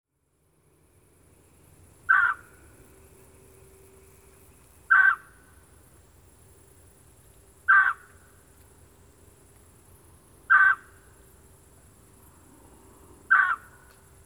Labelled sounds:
Eurasian Scops Owl (Otus scops)
- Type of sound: call, aberrant song
- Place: Gemeinde Forchtenstein (near Forchtenstein), Mattersburg, Burgenland, Austria
- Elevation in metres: 380
- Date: 2016-07-19 00:30